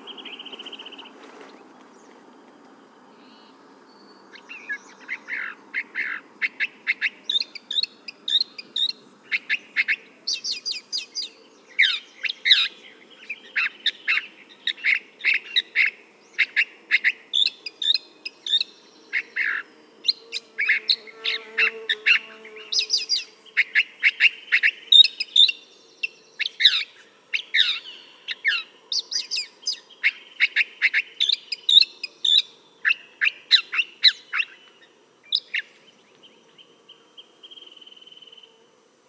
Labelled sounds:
California Thrasher (Toxostoma redivivum)
- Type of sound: song